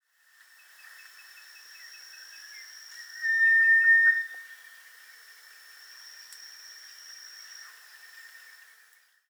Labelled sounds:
Brown Illadopsis (Illadopsis fulvescens)
- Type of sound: song
- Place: Tiwai Island Wildlife Sanctuary, Sierra Leone
- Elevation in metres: 130
- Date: 2023-02-06 07:46